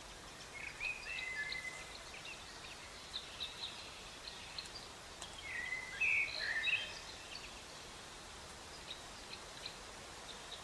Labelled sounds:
Red Crossbill (Loxia curvirostra)